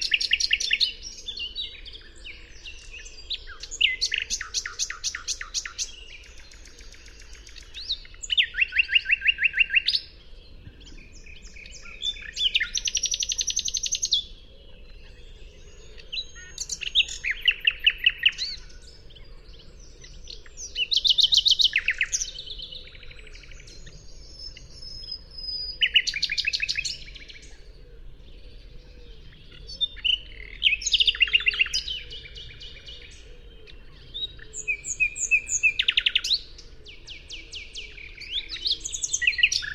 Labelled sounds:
Common Nightingale (Luscinia megarhynchos)
- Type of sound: song